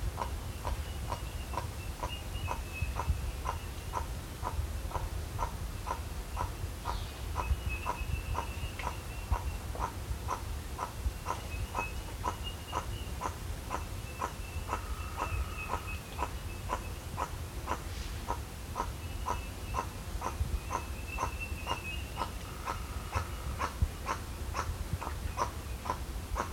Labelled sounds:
White-throated Toucanet (Aulacorhynchus albivitta)
- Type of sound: song